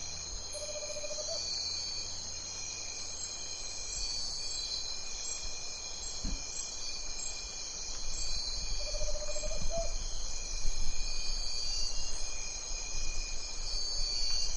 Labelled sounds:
Tropical Screech Owl (Megascops choliba)
- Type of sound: song